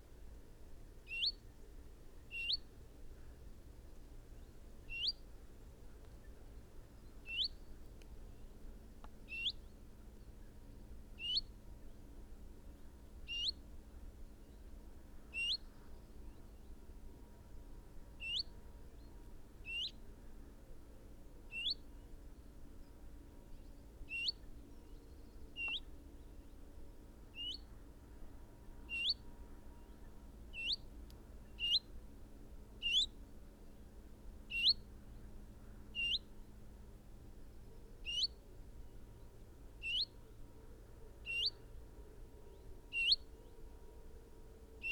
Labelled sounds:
Willow Warbler (Phylloscopus trochilus)
- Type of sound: call